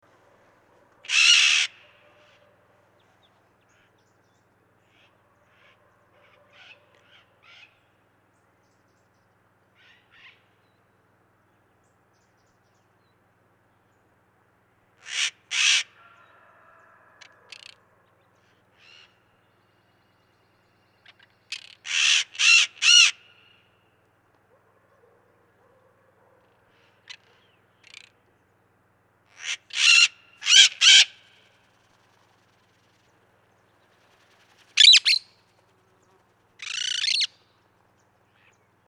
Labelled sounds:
Blue-crowned Parakeet (Thectocercus acuticaudatus)
- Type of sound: call
- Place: Rio Mizque canyon mouth, W Saipina, Santa Cruz, Bolivia
- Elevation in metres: 1400
- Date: 2013-08-17 08:10
- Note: natural vocalizations; calls from a couple out of a small flock of birds perched in the top of a tree in open, dry scrub adjacent to tall cliff walls